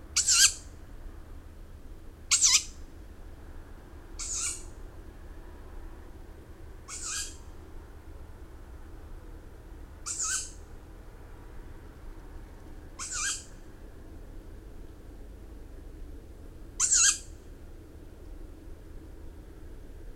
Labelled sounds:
Tawny Owl (Strix aluco)
- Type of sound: begging call